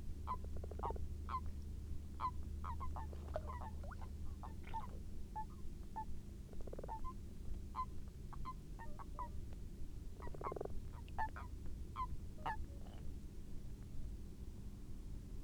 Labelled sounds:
Common Toad (Bufo bufo)
- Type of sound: advertisement call